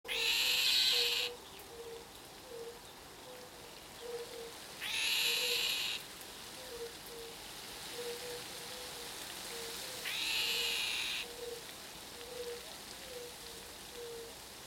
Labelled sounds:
Great Grey Shrike (Lanius excubitor)
- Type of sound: alarm call
- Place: Neman, Nemanskiy rayon, Kaliningradskaya oblast', Russian Federation
- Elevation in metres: 20
- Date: 2016-05-20 14:30
- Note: На заднем плане слышен хор краснобрюхих жерлянок (Bombina bombina)